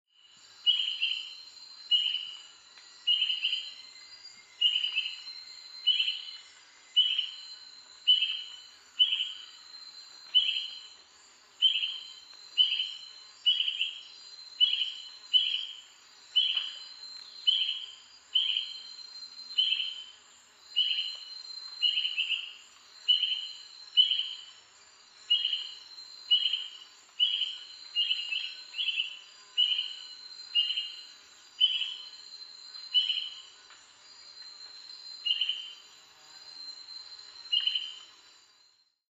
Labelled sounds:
Yellow-throated Flycatcher (Conopias parvus)